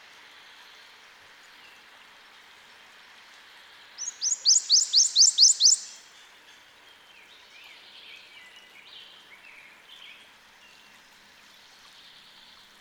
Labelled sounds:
Prothonotary Warbler (Protonotaria citrea)